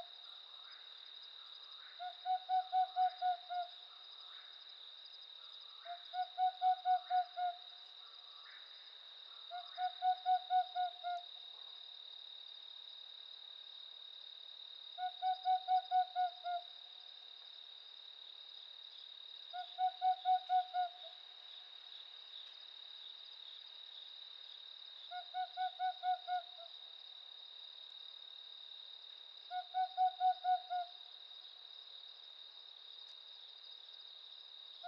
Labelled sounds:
Whiskered Screech Owl (Megascops trichopsis)
- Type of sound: song